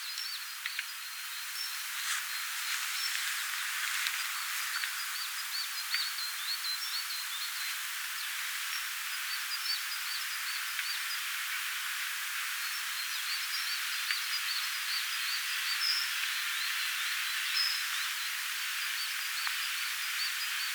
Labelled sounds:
Coal Tit (Periparus ater)
- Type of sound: song
- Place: Rechka Mishiha village at Baikal Ringing Station, Tankhoy, Irkutsk, Russian Federation
- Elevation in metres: 461
- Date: 2018-05-26 15:27